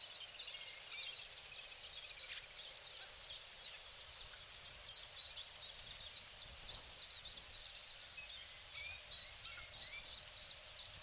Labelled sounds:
Common Chiffchaff (Phylloscopus collybita)